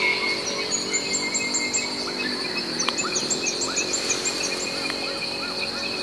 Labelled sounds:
Plain Flowerpecker (Dicaeum minullum)
- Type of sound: song
- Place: Sun Moon Lake, Yuchi Township, Nantou County, Taiwan
- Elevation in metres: 800
- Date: 2013-04-16 06:00